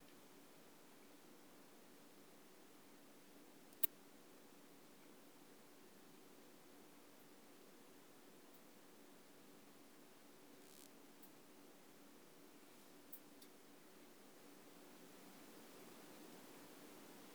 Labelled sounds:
Elimaea subcarinata
- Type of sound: calling song
- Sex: male
- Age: adult
- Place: Lampang, Doi Khun Tan, Thailand
- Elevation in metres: 900
- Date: 1994-01-29 23:00
- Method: studio recording